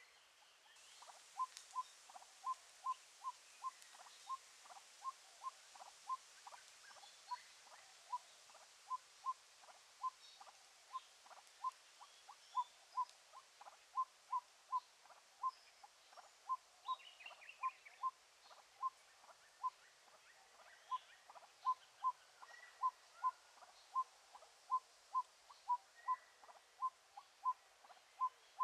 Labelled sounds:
White-breasted Waterhen (Amaurornis phoenicurus)
- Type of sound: song